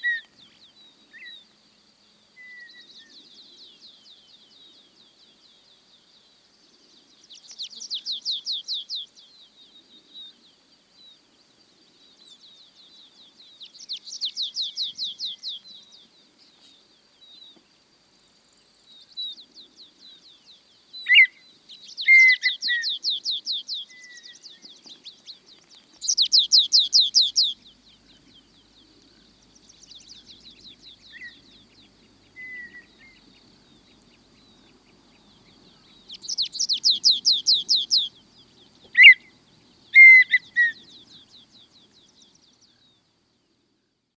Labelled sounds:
Red-winged Tinamou (Rhynchotus rufescens)
- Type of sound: song